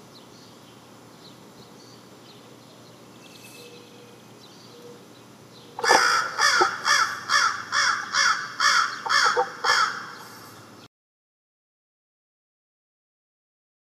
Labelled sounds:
American Crow (Corvus brachyrhynchos)
- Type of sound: call